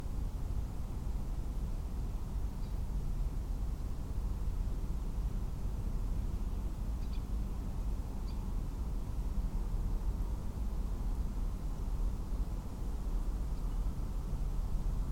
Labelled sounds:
Sanderling (Calidris alba)
- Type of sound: nocturnal flight call
- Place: Jarrow, County Durham, Great Britain, United Kingdom
- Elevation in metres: 30
- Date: 2020-08-09 01:38